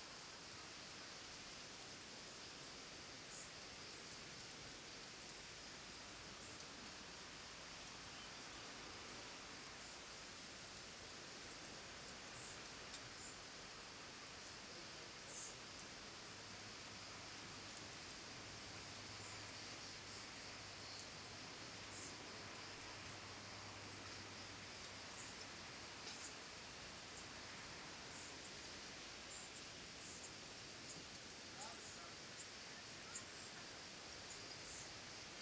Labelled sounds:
Mediterranean Flycatcher (Muscicapa tyrrhenica)
- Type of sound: call